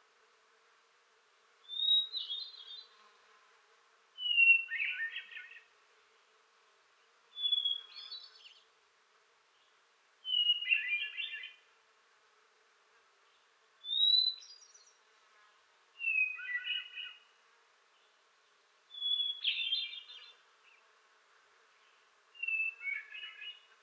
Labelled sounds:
Hermit Thrush (Catharus guttatus)
- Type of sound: song